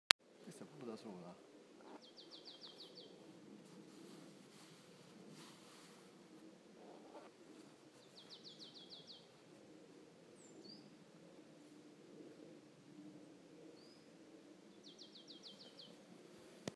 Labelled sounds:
Marsh Tit (Poecile palustris)
- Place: Gioia dei Marsi (near Gioia Vecchio), Provincia dell'Aquila, Abruzzo, Italy
- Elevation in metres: 1200
- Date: 2017-02-19 14:00
- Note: Any comments about the song/call of this Marsh tit?